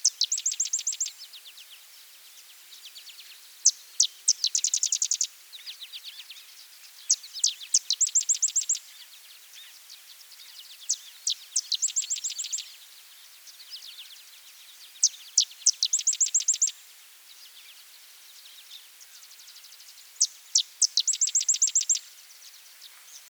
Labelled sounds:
Sedge Wren (Cistothorus stellaris)
- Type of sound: song